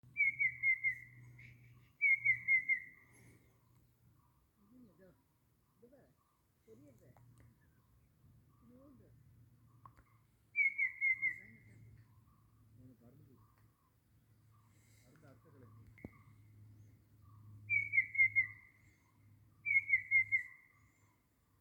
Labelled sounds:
Banded Bay Cuckoo (Cacomantis sonneratii)
- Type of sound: call
- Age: adult
- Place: Yercaud karadiur viewpoint, India
- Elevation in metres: 1200
- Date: 2023-09-14 11:30
- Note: Original ma4 converted to mp3 for acceptance. Bird on top branches of tree. Cloudy and bright sunlight alternating